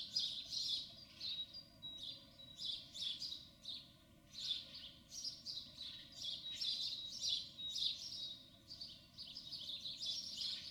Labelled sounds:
House Sparrow (Passer domesticus)